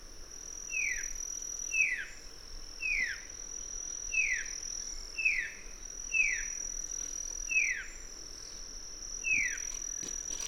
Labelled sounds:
Red-throated Alethe (Chamaetylas poliophrys)
- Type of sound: call
- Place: Bwindi Impenetrable National Park, Kanungu, Western Region, Uganda
- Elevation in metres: 1800
- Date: 2020-03-07 10:30